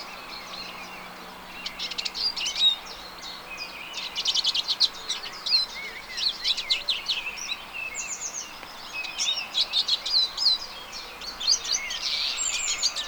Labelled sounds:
Eurasian Siskin (Spinus spinus)
- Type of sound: song